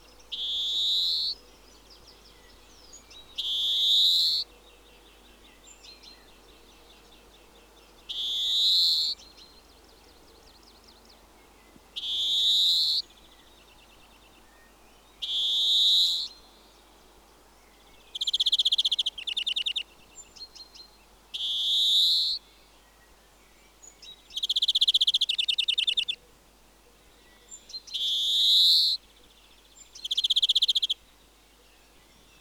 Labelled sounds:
European Greenfinch (Chloris chloris)
- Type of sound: song
- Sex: male
- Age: adult
- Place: Ripollès (near La Colònia Estevenell), Girona, Catalunya, Spain
- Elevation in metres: 900
- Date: 2019-04-18 07:30